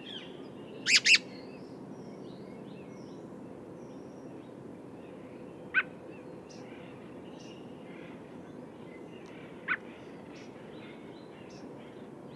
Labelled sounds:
American Robin (Turdus migratorius)
- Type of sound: call